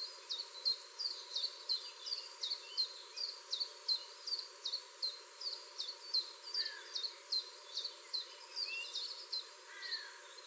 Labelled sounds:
Eurasian Blackcap (Sylvia atricapilla)
- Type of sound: song